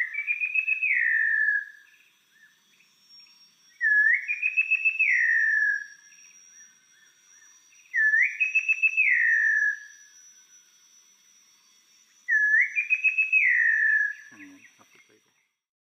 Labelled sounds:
Large Wren-Babbler (Turdinus macrodactylus)
- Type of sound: song